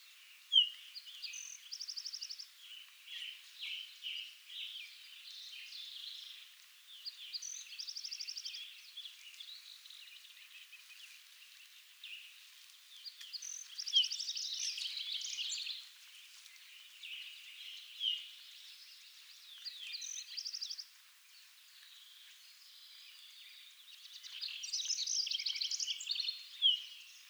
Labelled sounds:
Olive Warbler (Peucedramus taeniatus)
- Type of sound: call